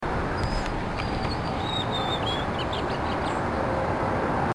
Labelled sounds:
White-throated Sparrow (Zonotrichia albicollis)
- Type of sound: call
- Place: Central Park, New York city, USA, United States
- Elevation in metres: 20
- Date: 2019-10-21 09:30
- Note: A bird calling from bushes next to a walking track